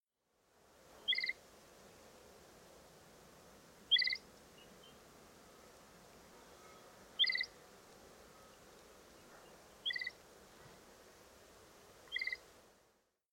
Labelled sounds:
Iberian Grey Shrike (Lanius meridionalis)
- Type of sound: call
- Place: Baix Llobregat (near Begues), Barcelona, Catalunya, Spain
- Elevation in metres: 380
- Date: 2020-01-15 11:00
- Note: Calls from a bird on territory given from the highest point available - an electricity cable. I assume there are calls but they could also be small territorial song phrases? I confess to not having heard the species much up until recently